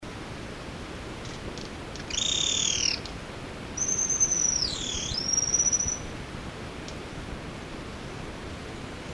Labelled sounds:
Rufous-headed Pygmy Tyrant (Pseudotriccus ruficeps)
- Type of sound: call, song
- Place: Napo: pass of Cord. de los Guacamayos, Ecuador
- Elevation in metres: 2300
- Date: 1991-09-04 07:17